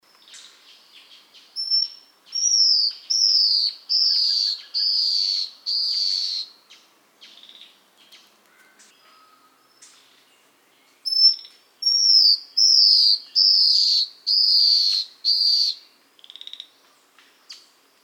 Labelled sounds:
Scaled Antbird (Drymophila squamata)
- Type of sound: ST1 song
- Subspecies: stictocorypha
- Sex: male
- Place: Caraguatatuba, SP. Rio Mococa, Brazil
- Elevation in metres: 10
- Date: 2000-08-14 06:39